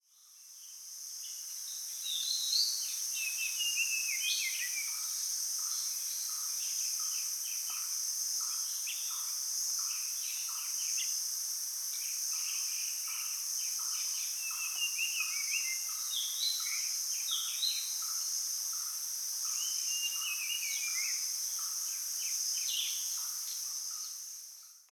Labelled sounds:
Pale Blue Flycatcher (Cyornis unicolor)
- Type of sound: song
- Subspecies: unicolor
- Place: Chiang Dao Wildlife Sanctuary, Den Ya Khat substation, Chiang Dao District, Chiang Mai, Thailand
- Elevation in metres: 1100
- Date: 2022-04-12 09:00